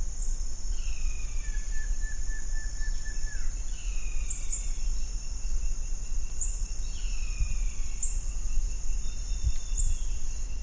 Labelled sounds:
White-shouldered Tanager (Loriotus luctuosus)
- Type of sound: call